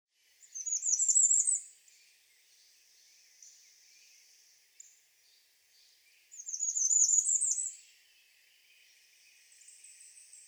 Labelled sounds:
Bay-breasted Warbler (Setophaga castanea)
- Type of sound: song
- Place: Providence, Providence, Rhode Island, United States
- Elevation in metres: 20
- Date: 2012-05-18 06:30